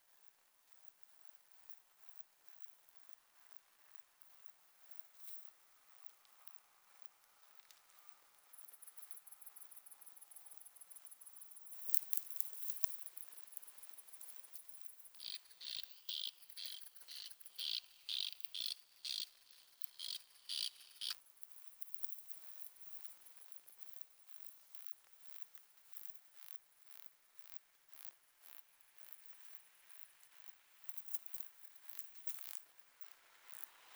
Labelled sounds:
Lost Bright Bush-cricket (Poecilimon amissus)
- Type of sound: calling song
- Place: Arrondissement d'Istres (near Vitrolles), Bouches-du-Rhone, Provence-Alpes-Côte d'Azur, France
- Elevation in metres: 110
- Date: 2023-06-02 22:30